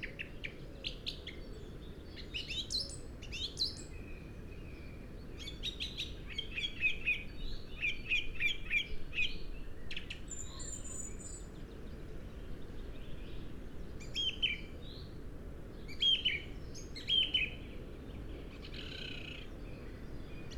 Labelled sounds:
Song Thrush (Turdus philomelos)
- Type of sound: song